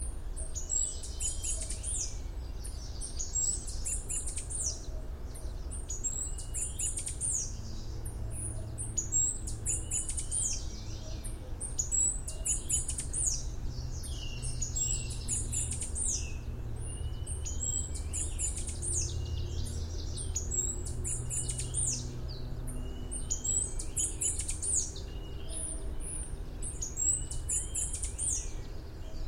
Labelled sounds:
Green-striped Brushfinch (Arremon virenticeps)
- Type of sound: song
- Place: Mex DF entrance Desierto de los Leones, Mexico
- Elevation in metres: 2900
- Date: 2015-06-10 09:00
- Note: atypical song with two notes looking like Greater Pewee in the middle to the song, repeat constantly the same phrase with these two weirds notes